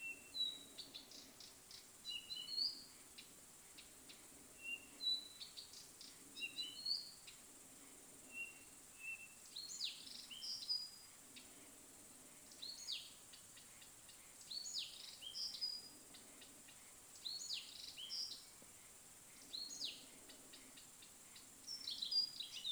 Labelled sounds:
Blyth's Reed Warbler (Acrocephalus dumetorum)
- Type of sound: song